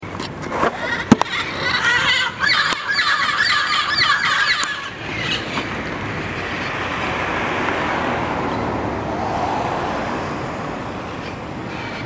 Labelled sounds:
Yellow-headed Amazon (Amazona oratrix)
- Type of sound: call
- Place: 1st-Main (near Santa Ana), Orange County, California, United States
- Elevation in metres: 30
- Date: 2018-01-18 17:00
- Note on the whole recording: 6 Yellow-headed Amazon seen and heard at known Parrot roost in Santa Ana. These birds were roosting in a tree next to a public building, calling a lot right at dusk. One adult with full yellow head, others had partial yellow heads